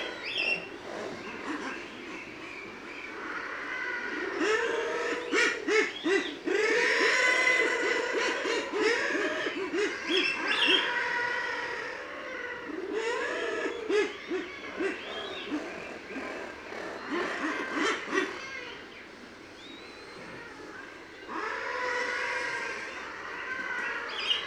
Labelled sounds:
Common Murre (Uria aalge)
- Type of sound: call